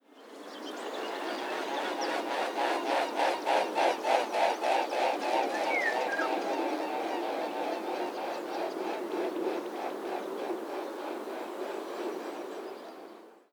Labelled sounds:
Mute Swan (Cygnus olor)
- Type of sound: wing beats
- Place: Tychy, Tychy, śląskie, Poland
- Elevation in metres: 260
- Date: 2019-06-13 06:18